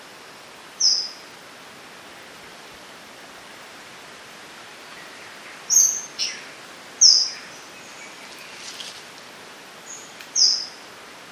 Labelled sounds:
Red-headed Manakin (Ceratopipra rubrocapilla)
- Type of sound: call, song
- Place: ESEC de Murici, Murici-AL, Alagoas, Brazil
- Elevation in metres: 600
- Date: 2022-01-11 9:11